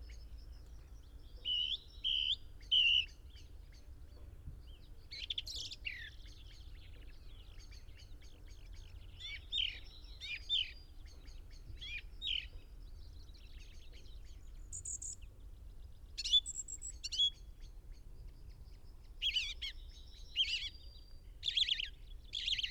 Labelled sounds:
Song Thrush (Turdus philomelos)
- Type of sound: song